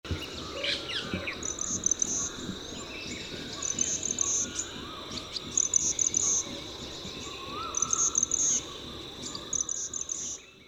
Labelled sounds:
West Himalayan Bush Warbler (Locustella kashmirensis)
- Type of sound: song
- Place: Dehradun, Dehradun, Uttarakhand, India
- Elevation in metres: 600
- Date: 2020-05-25 07:00
- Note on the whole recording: Bird is on passage to breeding ground, as observed during last many years